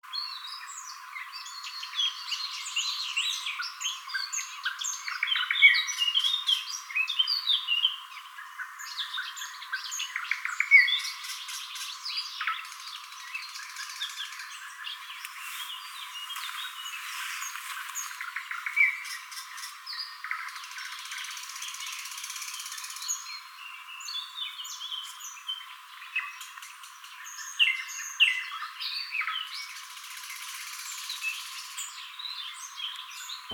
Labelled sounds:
Thrush Nightingale (Luscinia luscinia)
- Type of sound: song
- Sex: male
- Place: Cheboksary, gorod Cheboksary, Республика Чувашская - Чувашия, Russian Federation
- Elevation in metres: 190
- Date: 2014-05-25 13:30